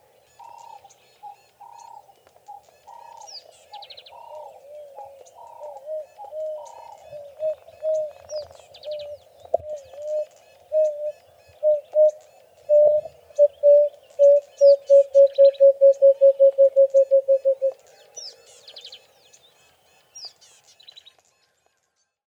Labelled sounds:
Emerald-spotted Wood Dove (Turtur chalcospilos)
- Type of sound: Call